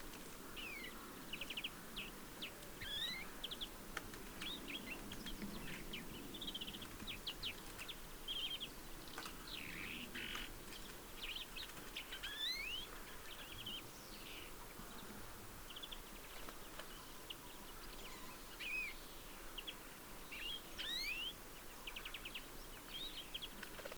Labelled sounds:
European Greenfinch (Chloris chloris)
- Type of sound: call